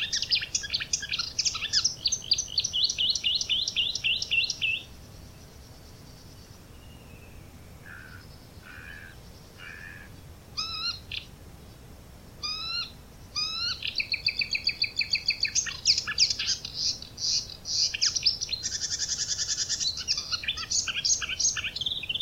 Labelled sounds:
Marsh Warbler (Acrocephalus palustris)
- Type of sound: song